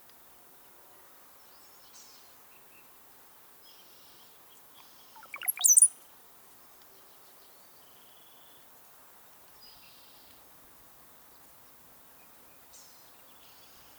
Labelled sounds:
Brown-headed Cowbird (Molothrus ater)
- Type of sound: song